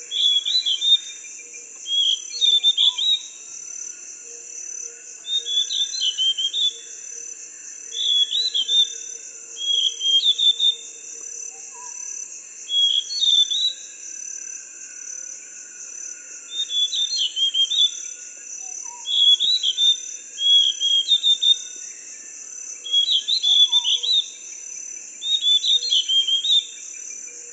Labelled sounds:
Forest Robin (Stiphrornis erythrothorax)
- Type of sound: song